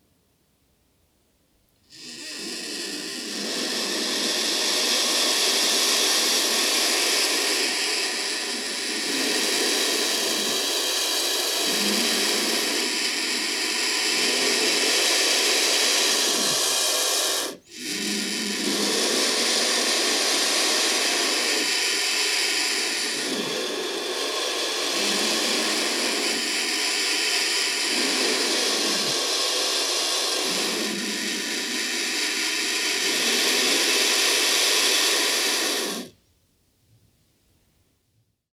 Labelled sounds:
Turkey Vulture (Cathartes aura)
- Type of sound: call